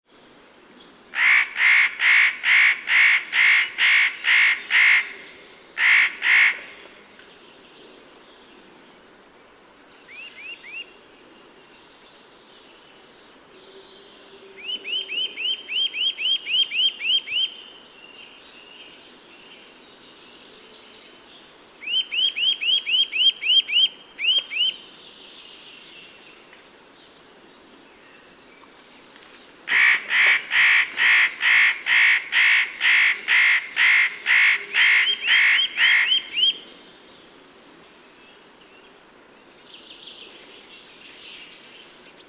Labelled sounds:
Spotted Nutcracker (Nucifraga caryocatactes)
- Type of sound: call
- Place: Hulta hage, Tiveden Västergötland, Sweden
- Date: 2010-04-03 09:13